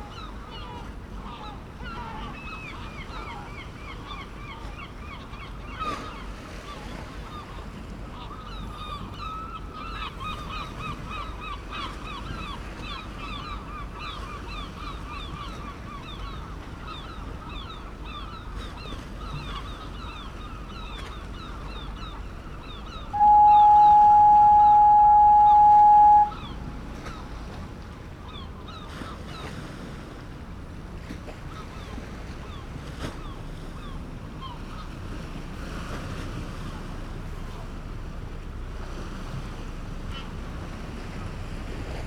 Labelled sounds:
European Herring Gull (Larus argentatus)